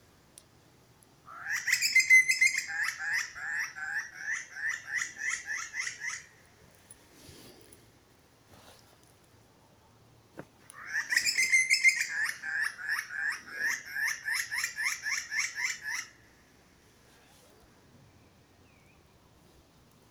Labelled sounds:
Grey Butcherbird (Cracticus torquatus)